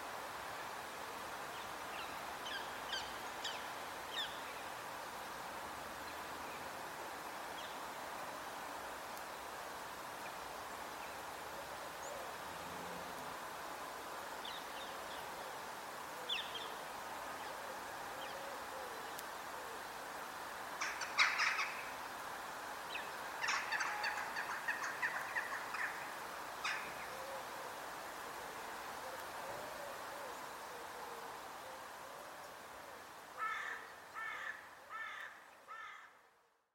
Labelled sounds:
Rose-ringed Parakeet (Psittacula krameri)